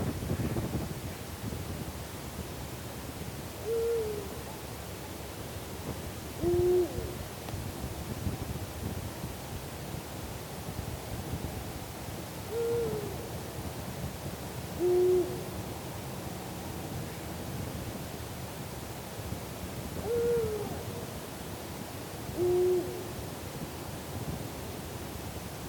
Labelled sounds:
Eurasian Eagle-Owl (Bubo bubo)
- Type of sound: song